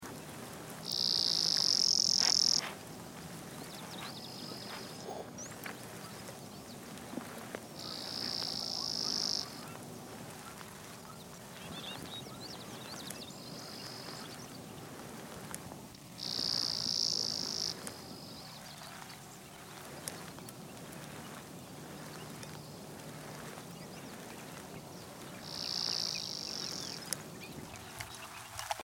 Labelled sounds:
Clay-colored Sparrow (Spizella pallida)
- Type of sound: song
- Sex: male
- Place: Riverton Township (near Glyndon), Clay County, Minnesota, United States
- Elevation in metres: 300
- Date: 2021-05-16 10:30